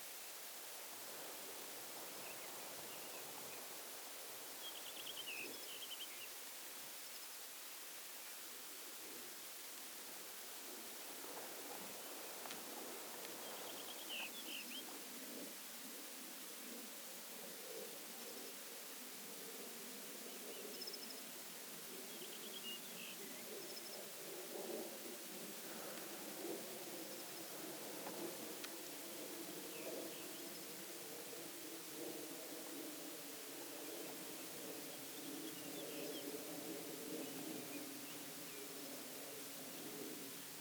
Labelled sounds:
Common Rock Thrush (Monticola saxatilis)
- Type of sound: song